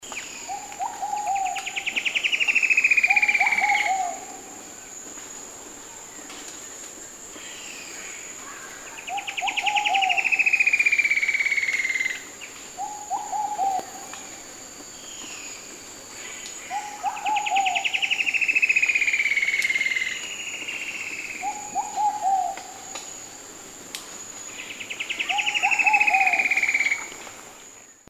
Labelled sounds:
Leaden Antwren (Myrmotherula assimilis)
- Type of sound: song
- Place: Brazil Anavilhanas Archipelago, Brazil
- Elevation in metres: 90
- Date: 2001-07-02 06:41